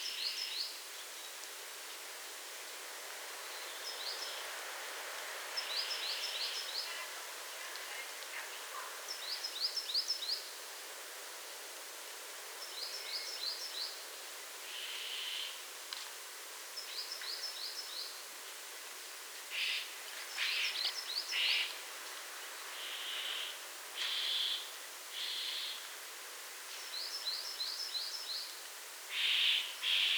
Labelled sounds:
Corsican Nuthatch (Sitta whiteheadi)